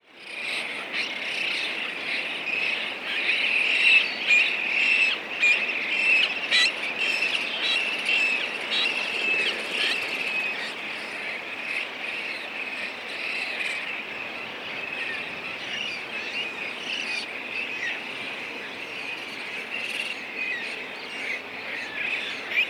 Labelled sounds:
Cassin's Auklet (Ptychoramphus aleuticus)
- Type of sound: song
- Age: adult
- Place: Southeast Farallon Island, San Francisco County, California, United States
- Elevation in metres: 30
- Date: 2023-11-02 22:00
- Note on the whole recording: Calls from Cassin's Auklet, several in the recording amongst hundreds on the Southeast Farallon Island tonight. Conditions were a bit breezy, with dense fog and no moon. Recorded with a shotgun mic